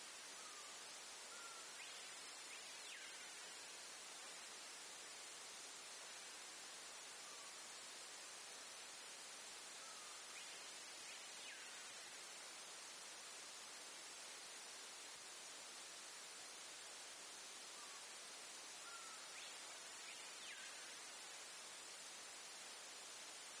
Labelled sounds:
Screaming Piha (Lipaugus vociferans)
- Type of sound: song
- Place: Mapinguari National Park, Amazonas, Brazil
- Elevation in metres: 90
- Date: 2022-03-25 16:13
- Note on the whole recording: Terra firme rain forest